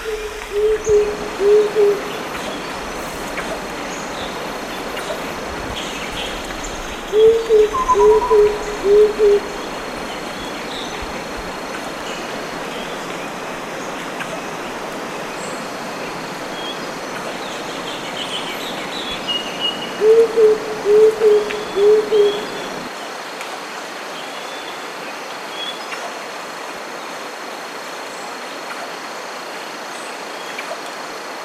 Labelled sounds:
Green-billed Coucal (Centropus chlororhynchos)